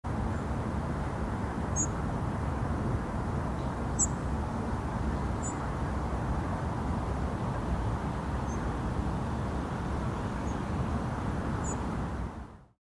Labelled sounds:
European Robin (Erithacus rubecula)
- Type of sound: nocturnal flight call
- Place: Pihlajamäki, Helsinki, Uusimaa, Finland
- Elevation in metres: 40
- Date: 2020-09-27 03:14